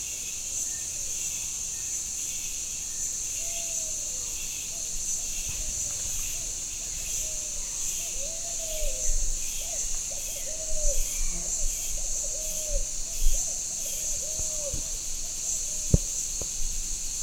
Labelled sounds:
Red-billed Pigeon (Patagioenas flavirostris)
- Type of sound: song
- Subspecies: flavirostris
- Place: Pocosol Station, Children´s Eternal Rainforest, Costa Rica
- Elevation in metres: 700
- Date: 2022-04-21 13:30